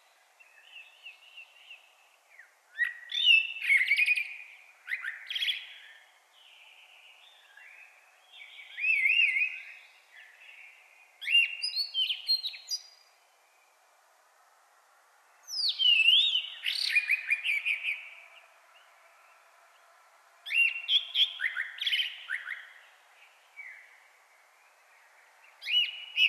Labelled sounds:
Chinese Blackbird (Turdus mandarinus)